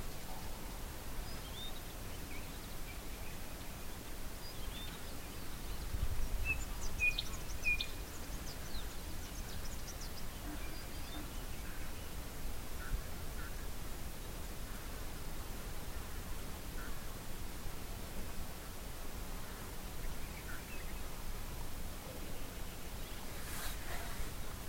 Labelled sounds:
Chinspot Batis (Batis molitor)
- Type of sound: call